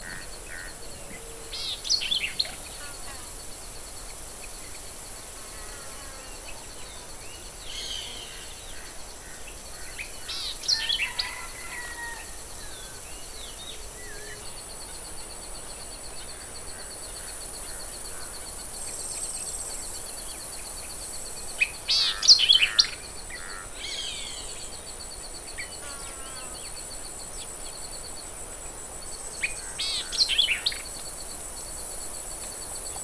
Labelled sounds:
White-eyed Vireo (Vireo griseus)
- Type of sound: song
- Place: Barra de Toro area, Tamaulipas, Mexico
- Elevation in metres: 0
- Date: 2000-06-09 07:00
- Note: ID certainty 100%. (Archiv. tape 105 side A track 34 seq. A)